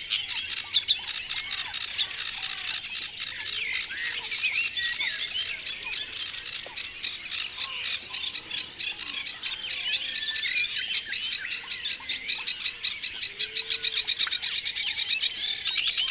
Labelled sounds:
Sedge Warbler (Acrocephalus schoenobaenus)